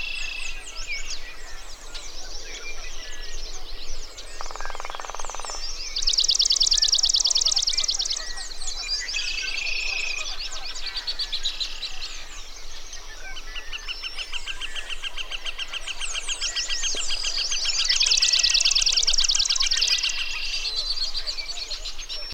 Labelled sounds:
Northern Flicker (Colaptes auratus)